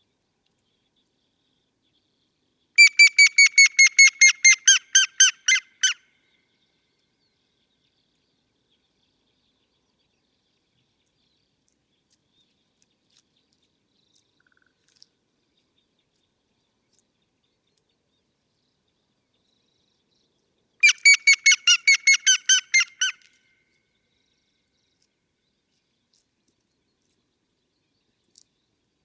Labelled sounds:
Grey-headed Woodpecker (Picus canus)
- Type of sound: song